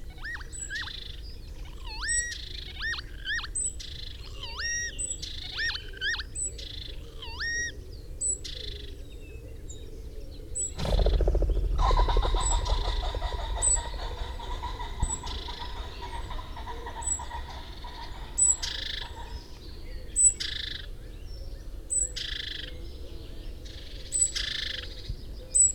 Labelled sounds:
Northern Lapwing (Vanellus vanellus)